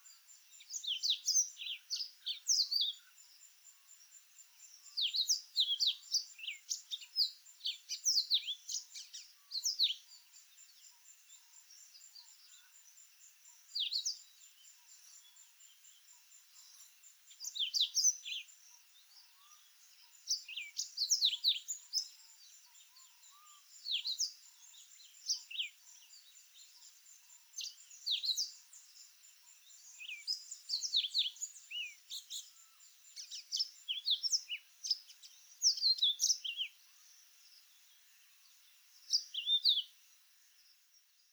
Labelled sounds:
Yellow-fronted Canary (Crithagra mozambica)
- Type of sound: song